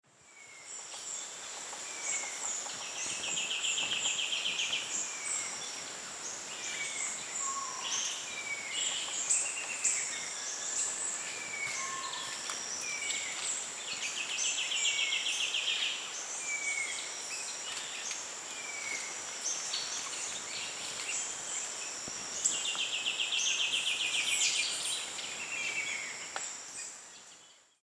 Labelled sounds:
Trilling Gnatwren (Ramphocaenus melanurus)
- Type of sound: song
- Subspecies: albiventris
- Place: Roura, Cacao, French Guiana
- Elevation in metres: 150
- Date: 2010-07-05